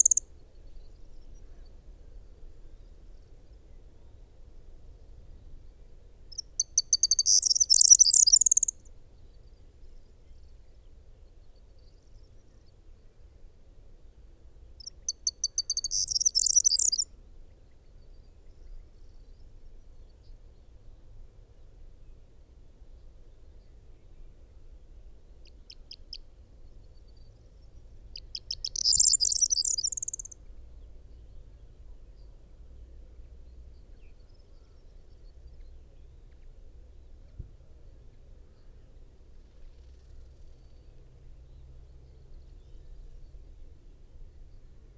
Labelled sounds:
Corn Bunting (Emberiza calandra)
- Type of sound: song